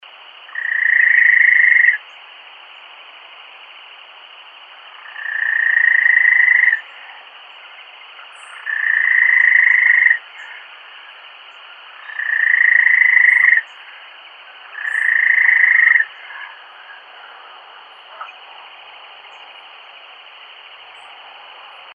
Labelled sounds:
Stiles's Tapaculo (Scytalopus stilesi)
- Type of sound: song
- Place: RNA Arrierito Anioqueño, Colombia
- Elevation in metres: 1600
- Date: 2013-03-19